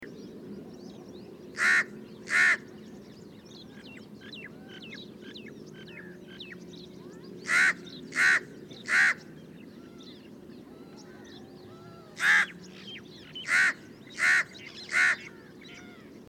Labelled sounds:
House Crow (Corvus splendens)
- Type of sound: call, calls of a perched bird
- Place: Khatmat Milalah, Oman
- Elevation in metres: 50
- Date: 2010-01-26 08:00